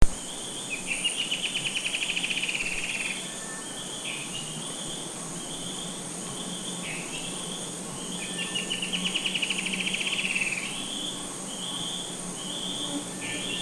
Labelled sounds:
Pygmy Antwren (Myrmotherula brachyura)
- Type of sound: song
- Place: Cujubim, Rondônia, Brazil
- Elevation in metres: 110
- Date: 2014-11-05 06:30